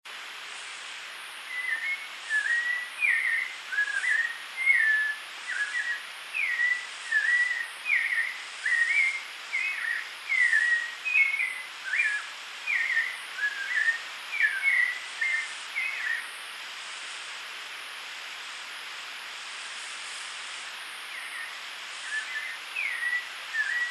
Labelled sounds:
White-necked Thrush (Turdus albicollis)
- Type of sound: song
- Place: Cimento Rio Branco, Rio Branco do Sul, Paraná, Brazil
- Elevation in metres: 1020
- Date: 1995-02-19 12:45
- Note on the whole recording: DCB 064-16